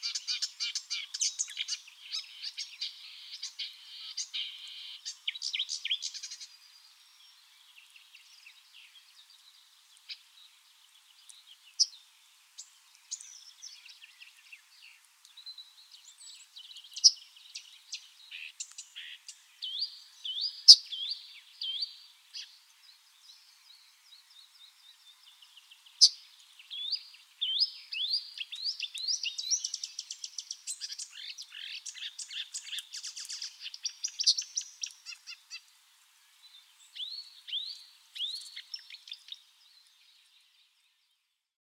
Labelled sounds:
Yellowhammer (Emberiza citrinella)
- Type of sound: call